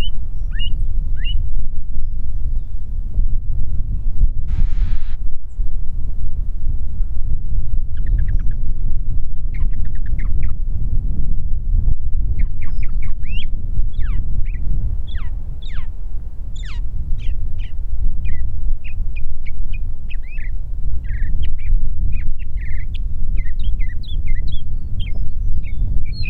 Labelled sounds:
Northern Mockingbird (Mimus polyglottos)
- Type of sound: song